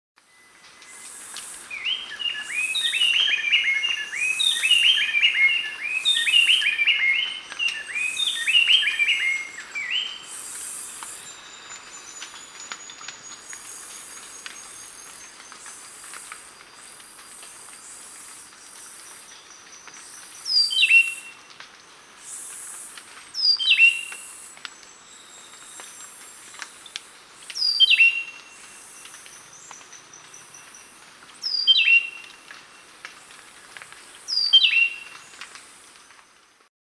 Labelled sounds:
Grey-breasted Wood Wren (Henicorhina leucophrys)
- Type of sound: duet, song
- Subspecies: hilaris
- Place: Esmeraldas: Río Negro Chico, S of Alto Tambo, Ecuador
- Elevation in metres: 1100